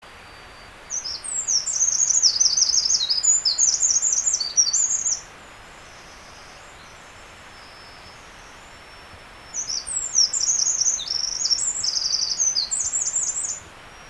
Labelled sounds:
Eurasian Wren (Troglodytes troglodytes)
- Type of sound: song
- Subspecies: taivanus
- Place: Yushan Main Peak Trail, Yushan National Park, Taiwan
- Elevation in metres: 3300
- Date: 2011-07-04 07:01